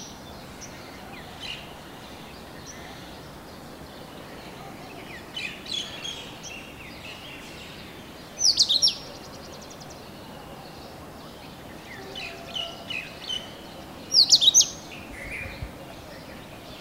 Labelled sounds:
Indian Robin (Copsychus fulicatus)
- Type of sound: song